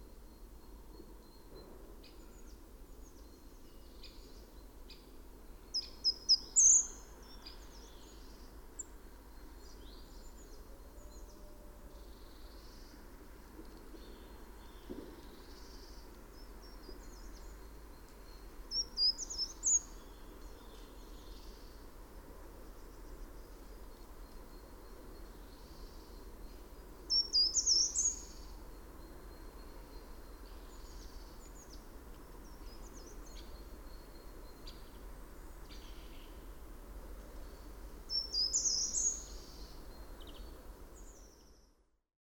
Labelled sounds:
Short-toed Treecreeper (Certhia brachydactyla)
- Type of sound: call